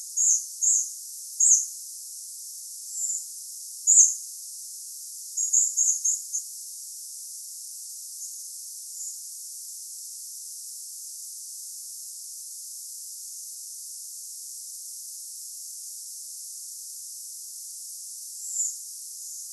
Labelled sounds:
Hawfinch (Coccothraustes coccothraustes)
- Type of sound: call